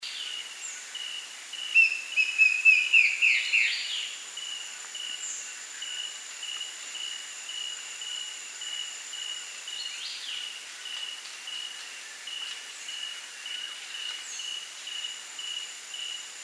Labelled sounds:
Imeri Warbling Antbird (Hypocnemis flavescens)
- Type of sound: call
- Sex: male
- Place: São Gabriel da Cachoeira, Amazonas, Brazil
- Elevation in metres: 70
- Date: 1998-12-21 08:30